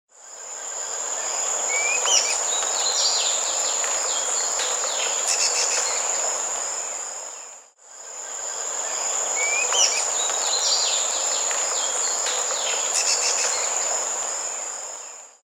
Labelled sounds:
Yellow-crowned Tyrannulet (Tyrannulus elatus)
- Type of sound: call, song
- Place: Esmeraldas: Playa de Oro, village and vicinity, Río Santiago, Ecuador
- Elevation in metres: 60
- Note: Moore et al. 2013: Bird Sounds of Ecuador DVD After playback? Looped once